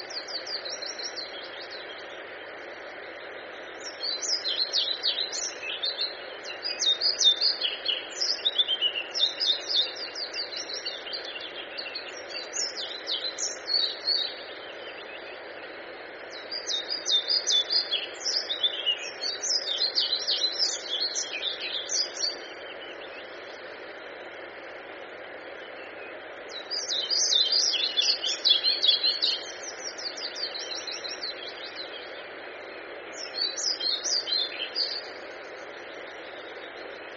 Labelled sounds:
European Pied Flycatcher (Ficedula hypoleuca)
- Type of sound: song